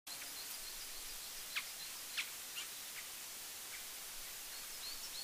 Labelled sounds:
Brambling (Fringilla montifringilla)
- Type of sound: flight call
- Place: cortijo los quejigares, sierra de las nieves, málaga, andalucía, Spain
- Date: 2016-01-13